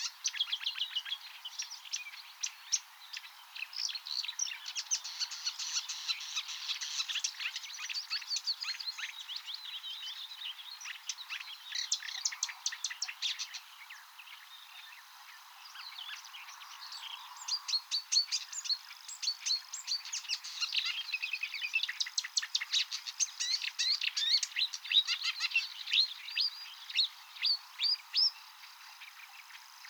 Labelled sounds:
Marsh Warbler (Acrocephalus palustris)
- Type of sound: song